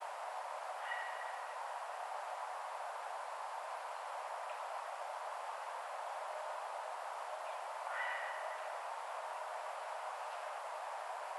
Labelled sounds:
Grey Heron (Ardea cinerea)
- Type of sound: call
- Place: Siebentischwald, Augsburg, Bavarian Swabia, Bavaria, Germany
- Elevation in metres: 500
- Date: 2014-07-25 08:00
- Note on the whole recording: in mixed forest near a little creek - sound was trapped